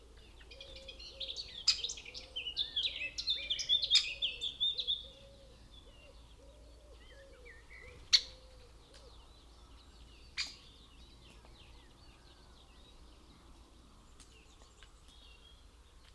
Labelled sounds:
Great Spotted Woodpecker (Dendrocopos major)
- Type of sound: call
- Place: Ryedale (near West Lutton), North Yorkshire, England, United Kingdom
- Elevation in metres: 100
- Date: 2010-04-25